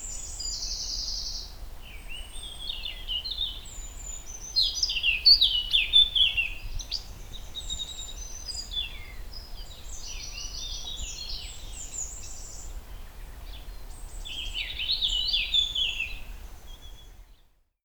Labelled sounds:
Eurasian Blackcap (Sylvia atricapilla)
- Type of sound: song